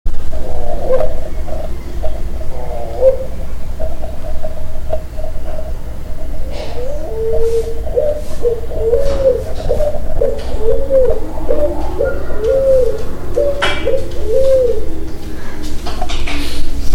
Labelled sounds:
Picazuro Pigeon (Patagioenas picazuro)
- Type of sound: song
- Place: Maringá, Maringá, Parana, Brazil
- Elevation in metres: 550
- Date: 2021-05-16 08:02